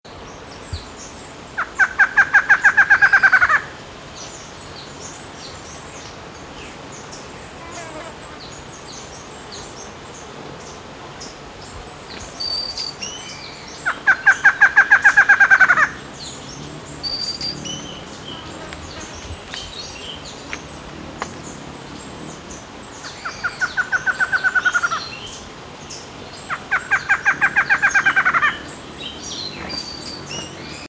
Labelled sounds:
Bar-crested Antshrike (Thamnophilus multistriatus)
- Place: RNA Hormiguero de Torcoroma, Ocaña, Norte de Santander, Colombia
- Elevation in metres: 1400
- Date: 2007-05-13